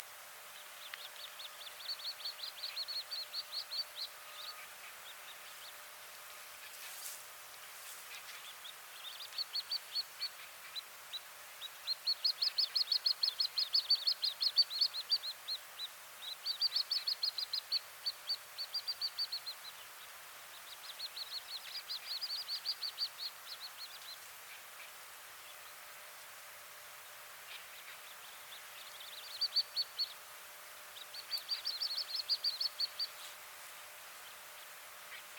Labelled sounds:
Little Grebe (Tachybaptus ruficollis)
- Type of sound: call
- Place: El Tarragonès (near Vila-seca), Tarragona, Catalunya, Spain
- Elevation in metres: 30
- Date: 2020-09-14 07:30
- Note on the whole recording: group of different individuals from XC589777; high-pass filtered (2500Hz)